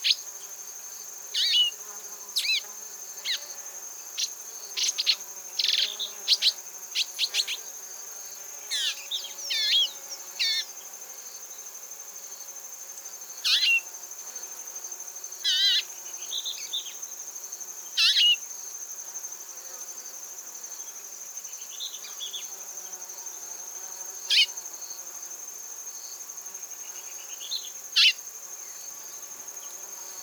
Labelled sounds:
White-bellied Seedeater (Sporophila leucoptera)